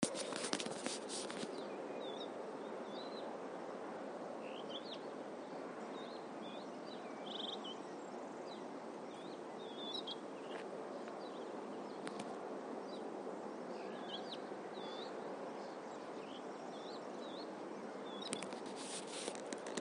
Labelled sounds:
Rufous-tailed Scrub Robin (Cercotrichas galactotes)
- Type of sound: song
- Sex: male
- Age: adult
- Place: El Condado (near Bollullos Par del Condado), Huelva, Andalucía, Spain
- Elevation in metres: 120
- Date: 2020-05-29 09:30
- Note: sur un olivier près de vignes